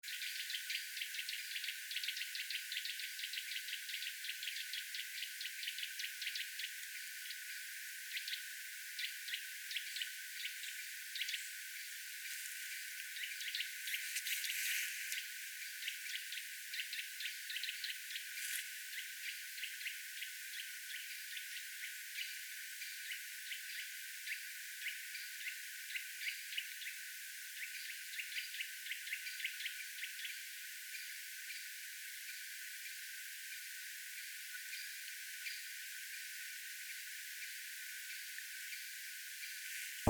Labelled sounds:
Eurasian Nuthatch (Sitta europaea)
- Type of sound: call
- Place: Urzhumskoye lesnichestvo, Zvenigovsky District, Mari El Republic, Russian Federation
- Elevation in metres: 70
- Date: 2014-11-09 10:30